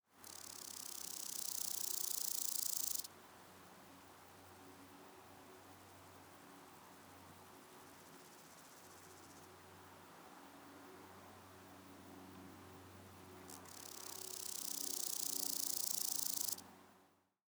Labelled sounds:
Omocestus haemorrhoidalis
- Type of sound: calling song
- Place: Grau Roig, Encamp, Andorra
- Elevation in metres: 2200
- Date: 2023-08-25 11:45
- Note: High-pass filtered. f3 + so.2 stereo (em258) + 2x vxlr pro